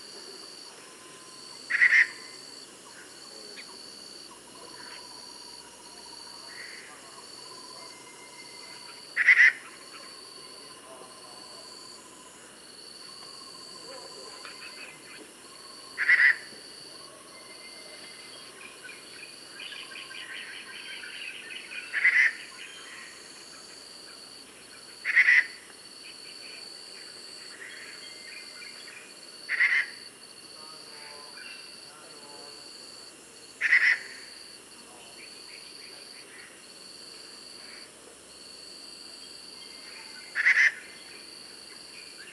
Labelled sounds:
Grey Treepie (Dendrocitta formosae)
- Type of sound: call